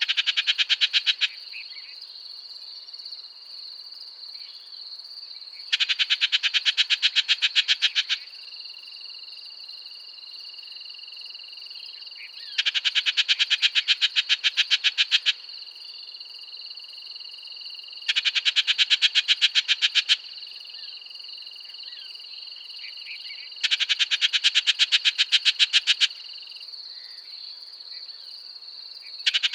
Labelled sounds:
Bullock's Oriole (Icterus bullockii)
- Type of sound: song